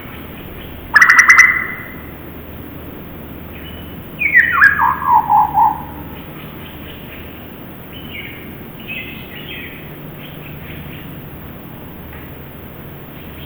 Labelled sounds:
Andaman Shama (Copsychus albiventris)
- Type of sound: song
- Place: Manipur NP (aka Mt Harriet) - along road to summit, India
- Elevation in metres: 360
- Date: 2022-03-14 08:29